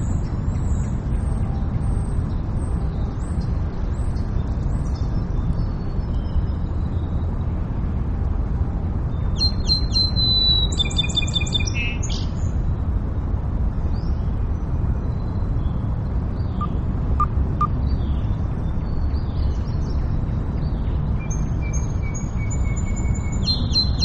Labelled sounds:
Song Sparrow (Melospiza melodia)
- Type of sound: song